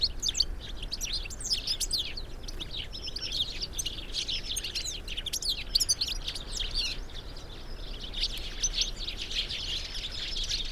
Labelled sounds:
Eurasian Tree Sparrow (Passer montanus)
- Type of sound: call
- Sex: female, male
- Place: Ryedale District (near West Lutton), North Yorkshire, England, United Kingdom
- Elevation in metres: 100
- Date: 2014-01-01 09:18
- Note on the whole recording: Tree sparrow calls ... large flock ... not filtered ... parabolic ... windy